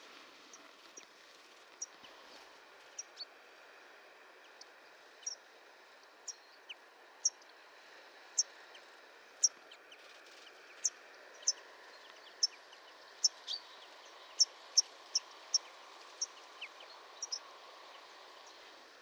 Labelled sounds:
Yellowhammer (Emberiza citrinella)
- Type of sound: aberrant, call, flight call
- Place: Sääre, Saaremaa Parish, Saare maakond, Estonia
- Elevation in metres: 0
- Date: 2020-07-10 06:00